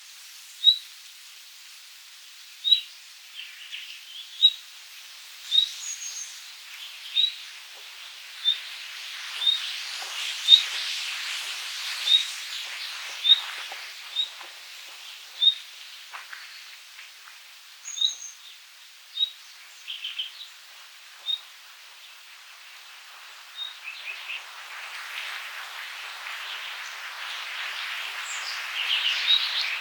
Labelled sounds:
Common Nightingale (Luscinia megarhynchos)
- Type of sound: call
- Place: Vauvert, Gard, Occitanie, France
- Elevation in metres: 0
- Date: 2017-04-17 14:00